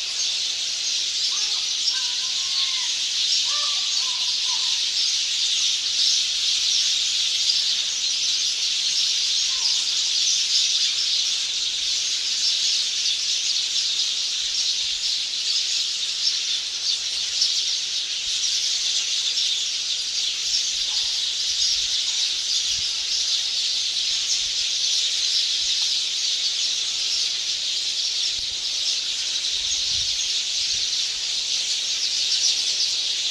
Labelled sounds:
House Sparrow (Passer domesticus)
- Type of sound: call